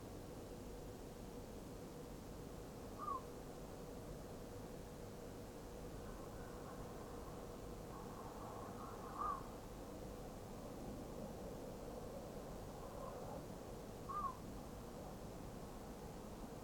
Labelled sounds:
Eurasian Bittern (Botaurus stellaris)
- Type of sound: nocturnal flight call
- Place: Moeskroen, Henegouwen, Waals Gewest, Belgium
- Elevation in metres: 40
- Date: 2021-02-10 23:00